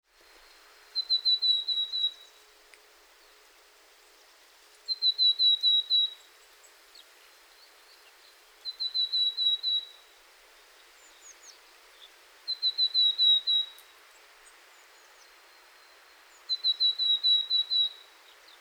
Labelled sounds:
Willow Tit (Poecile montanus)
- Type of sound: song
- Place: Gmina Lipowiec Kościelny, mławski, mazowieckie, Poland
- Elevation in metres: 160
- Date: 2017-02-27 10:30